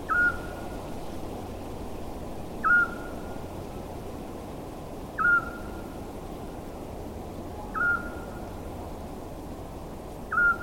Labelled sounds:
Eurasian Scops Owl (Otus scops)
- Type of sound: song